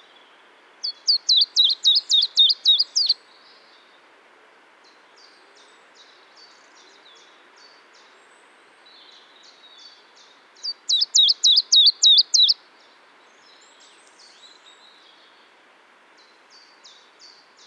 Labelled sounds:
Willow Warbler (Phylloscopus trochilus)